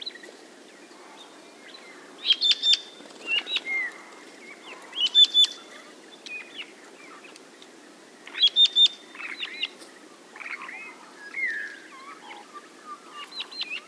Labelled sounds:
Chestnut-crowned Babbler (Pomatostomus ruficeps)
- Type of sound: call